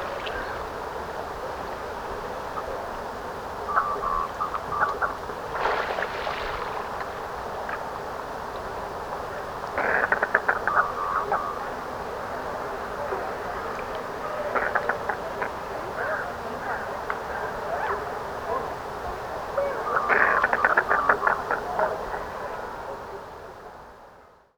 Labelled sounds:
Common Merganser (Mergus merganser)
- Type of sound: call